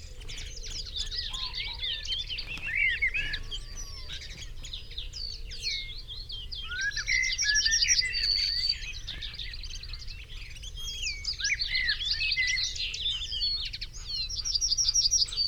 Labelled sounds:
Yellowhammer (Emberiza citrinella)
- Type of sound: song